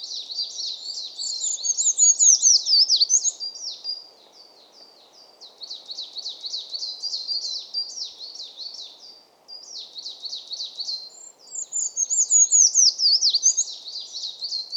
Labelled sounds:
Eurasian Treecreeper (Certhia familiaris)
- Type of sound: song